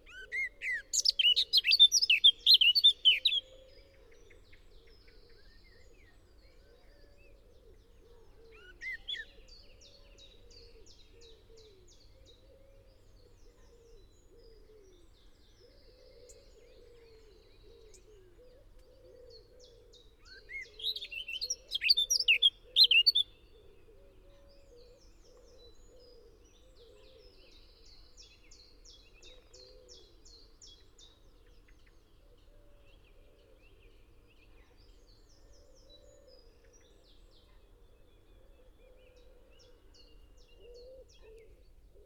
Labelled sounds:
Eurasian Blackcap (Sylvia atricapilla)
- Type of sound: song